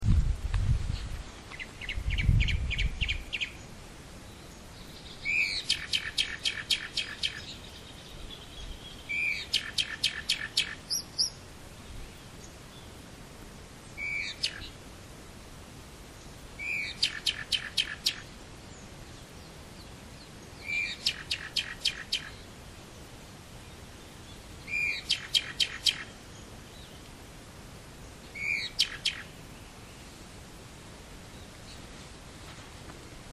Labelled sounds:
Chalk-browed Mockingbird (Mimus saturninus)
- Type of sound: song
- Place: Trilha da Figueira, Tavares, Rio Grande do Sul, Brazil
- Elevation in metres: 10
- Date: 2011-09-20 17:00
- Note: In border of forest adjacent to the Lagoa do Peixe